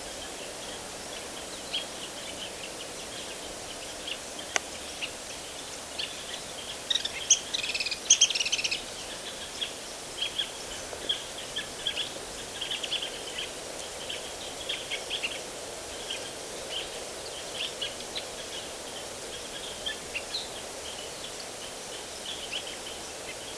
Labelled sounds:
Pygmy Nuthatch (Sitta pygmaea)
- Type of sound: call
- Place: Parque las maravillas, Ciudad de México, Mexico
- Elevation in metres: 3000
- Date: 2021-12-12 09:00